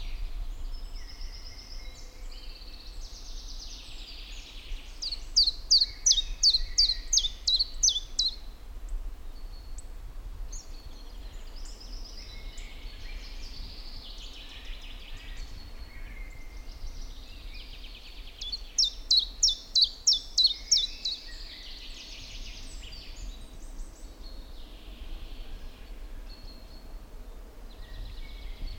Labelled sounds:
Common Chiffchaff (Phylloscopus collybita)
- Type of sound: song